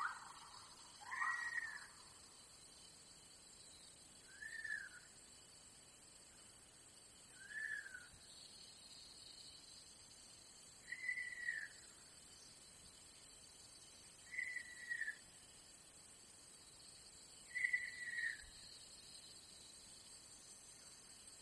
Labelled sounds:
Rufous-tailed Shama (Copsychus pyrropygus)
- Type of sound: song